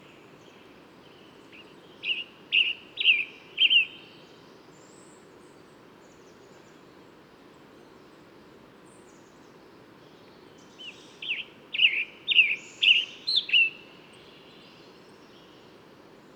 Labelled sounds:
Western Tanager (Piranga ludoviciana)
- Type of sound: song
- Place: Jones Lake, Canada
- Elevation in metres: 650
- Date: 2019-07-21 05:30